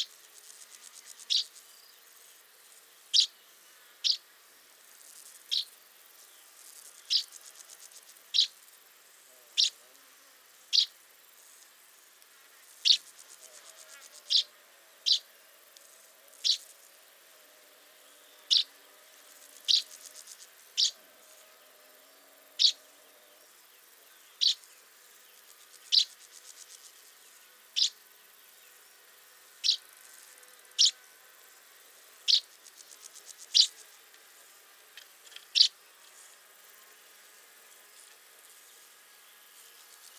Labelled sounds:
Eurasian Tree Sparrow (Passer montanus)
- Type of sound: call